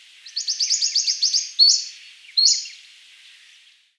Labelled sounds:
Eastern Spinebill (Acanthorhynchus tenuirostris)
- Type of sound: song
- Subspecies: tenuirostris
- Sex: male
- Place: Maleny, Sunshine Coast Regional, Queensland, Australia
- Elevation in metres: 420
- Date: 2017-06-13 07:30